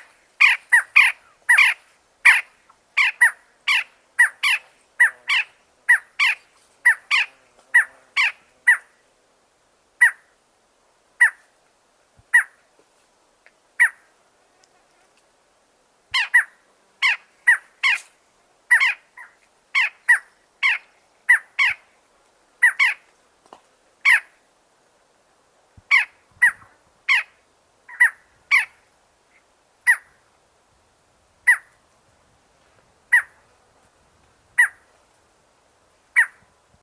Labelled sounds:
Black-throated Barbet (Tricholaema melanocephala)
- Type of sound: call